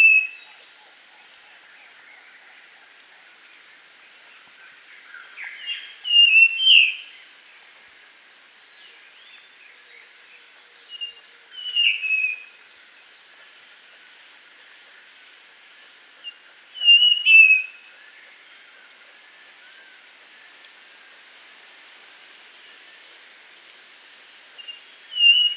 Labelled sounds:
Olive-flanked Ground Robin (Cossypha anomala)
- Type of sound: song